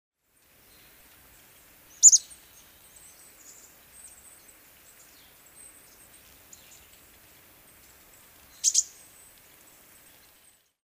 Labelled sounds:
Chestnut-backed Chickadee (Poecile rufescens)
- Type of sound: call
- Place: Patrick Point State Park, Humboldt County, California, United States
- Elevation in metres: 100
- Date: 2017-01-28 08:59
- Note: briefly at close range